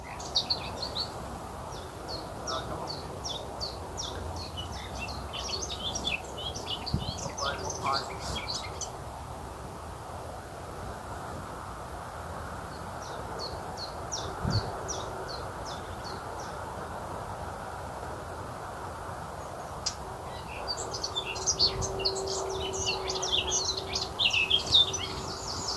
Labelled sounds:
Eurasian Blackcap (Sylvia atricapilla)
- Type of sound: song
- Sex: male
- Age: adult
- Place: Hagenbroek, Lier, Flanders, Belgium
- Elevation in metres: 10
- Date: 2019-04-12